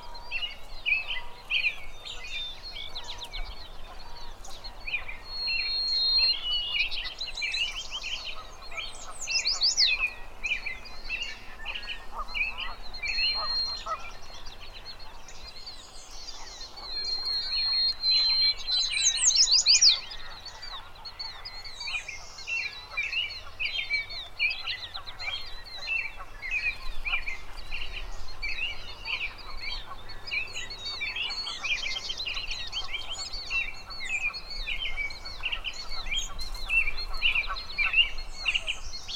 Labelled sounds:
Harris's Sparrow (Zonotrichia querula)